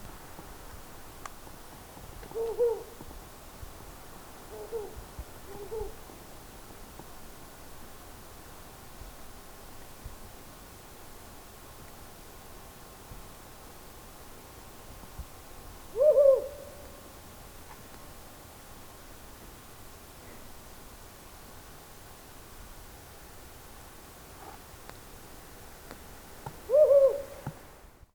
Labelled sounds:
Himalayan Owl (Strix nivicolum)
- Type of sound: song